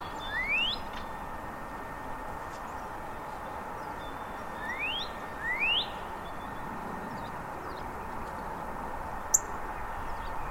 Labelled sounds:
Northern Cardinal (Cardinalis cardinalis)
- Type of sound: call
- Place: BENNETT MEADOWS, NORTHFIELD, MA, United States
- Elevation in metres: 500
- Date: 2011-04-11
- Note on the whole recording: This is a female calling